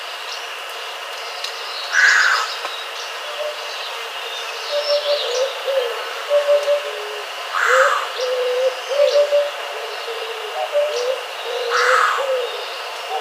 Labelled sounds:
Eurasian Hoopoe (Upupa epops)
- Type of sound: aberrant, call, song
- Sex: male
- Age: adult
- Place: Montpellier, Hérault, Occitanie, France
- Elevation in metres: 40
- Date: 2023-04-29 08:45